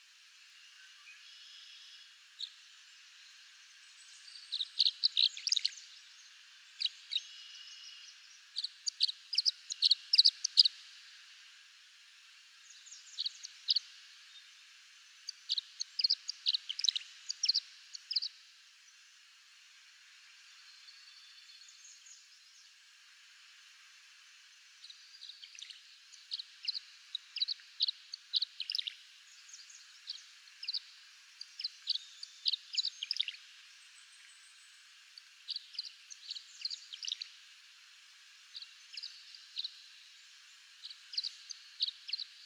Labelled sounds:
Tree Swallow (Tachycineta bicolor)